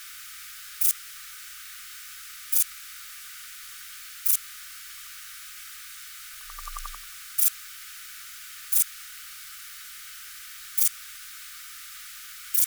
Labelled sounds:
Maquis Bush-cricket (Rhacocleis silvestrii)
- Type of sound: calling song